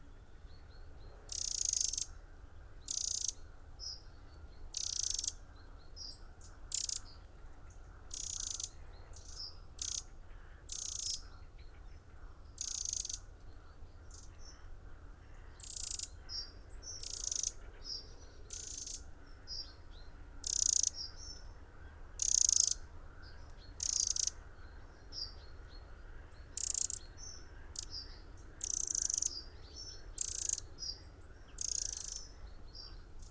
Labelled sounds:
Common Chaffinch (Fringilla coelebs)